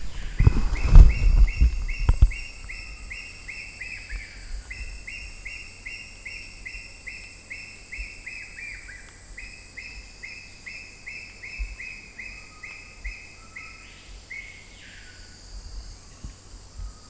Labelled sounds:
Ornate Hawk-Eagle (Spizaetus ornatus)
- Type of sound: song
- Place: Manu Wildlife Centre, Madre de Dios, Peru
- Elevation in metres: 350
- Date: 2006-08-05 11:25
- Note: track T910. Habitat: Terra Firme. Weather: Clear, humid. Perch height: 40m. Distance to observer: 50m. Id-ed by: Voice. Sex of main vocalizer: ?. Number vocalizing: 1